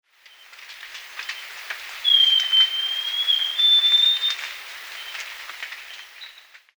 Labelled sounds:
Northern Schiffornis (Schiffornis veraepacis)
- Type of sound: call
- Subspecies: rosenbergi
- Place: Esmeraldas: Río Negro Chico, S of Alto Tambo, Ecuador
- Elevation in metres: 1100